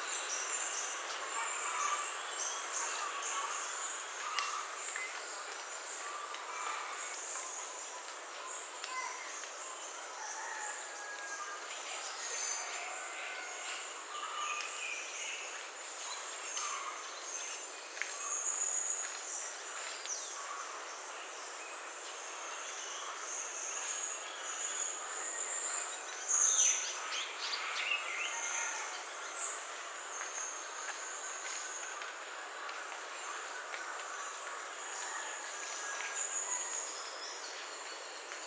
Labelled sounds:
Seychelles Paradise Flycatcher (Terpsiphone corvina)